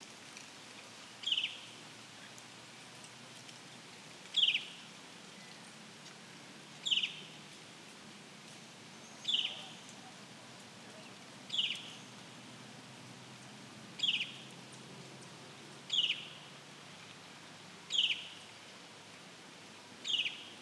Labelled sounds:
Boat-billed Flycatcher (Megarynchus pitangua)
- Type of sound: call
- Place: Santa Cruz-Ostional, Santa Cruz, Provincia de Guanacaste, Costa Rica
- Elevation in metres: 70
- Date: 2018-03-12 14:00